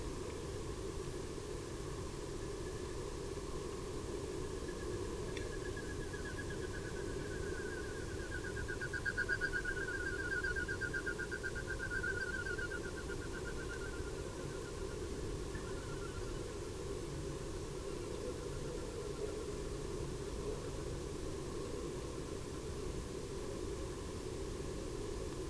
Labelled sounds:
Common Goldeneye (Bucephala clangula)
- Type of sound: flight call
- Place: Tjele, Viborg Municipality, Central Denmark Region, Denmark
- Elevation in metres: 10
- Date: 2022-12-03 23:00